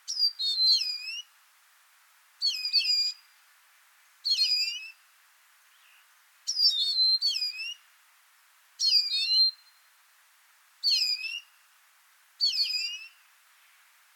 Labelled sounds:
Lesser Goldfinch (Spinus psaltria)